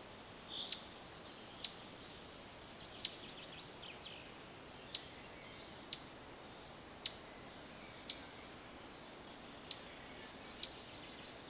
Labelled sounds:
Collared Flycatcher (Ficedula albicollis)